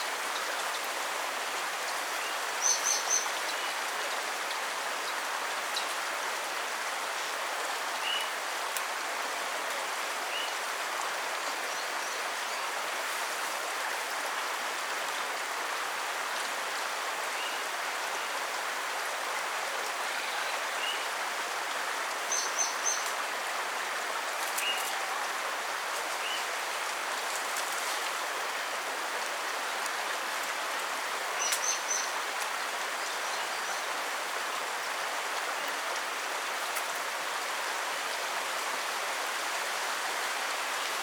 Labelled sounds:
Rusty-bellied Brushfinch (Atlapetes nationi)
- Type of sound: call